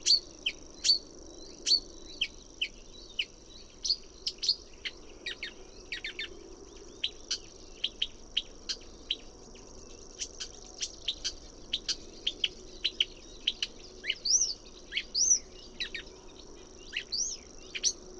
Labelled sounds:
Marsh Warbler (Acrocephalus palustris)